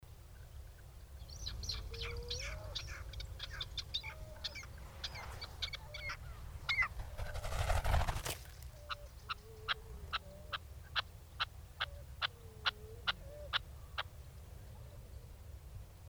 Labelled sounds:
Red-legged Partridge (Alectoris rufa)
- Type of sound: call, flight call
- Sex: male
- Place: La Janda (near Medina-Sidonia), Cádiz, Andalucía, Spain
- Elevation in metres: 260
- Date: 2017-12-18
- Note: grabado en una zona escarpada con manchas de bosque y matorral mediterráneo